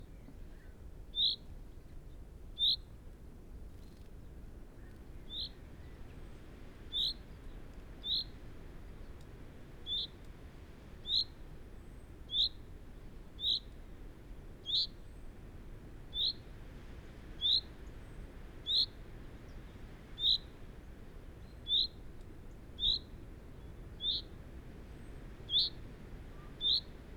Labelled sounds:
Common Chaffinch (Fringilla coelebs)
- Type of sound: call
- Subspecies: coelebs
- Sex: male
- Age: adult
- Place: Ryedale District, (near West Heslerton), North Yorkshire, England, United Kingdom
- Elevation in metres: 170
- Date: 2021-04-08 07:43